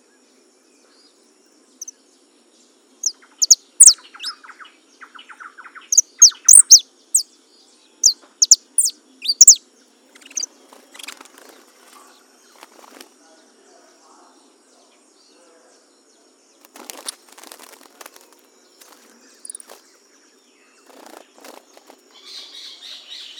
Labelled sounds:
Saffron Finch (Sicalis flaveola)
- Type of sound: dawn song